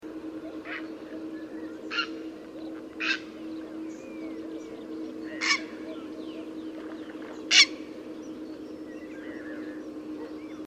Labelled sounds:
Purple Heron (Ardea purpurea)
- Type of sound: flight call
- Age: adult
- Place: Embassament d'Utxesa-Secà, Segrià, Catalunya, Spain
- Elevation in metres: 150
- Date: 2020-08-25 10:00